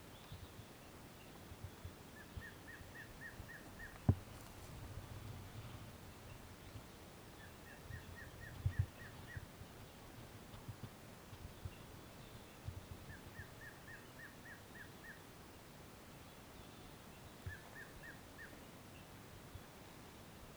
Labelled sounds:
Smoky Bush Tyrant (Myiotheretes fumigatus)
- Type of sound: song